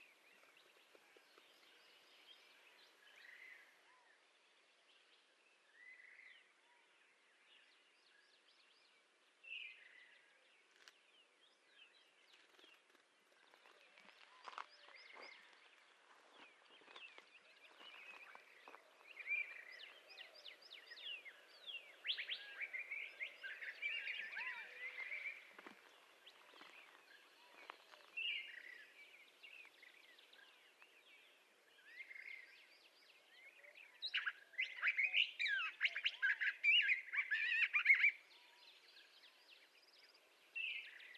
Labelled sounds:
Curve-billed Thrasher (Toxostoma curvirostre)
- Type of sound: song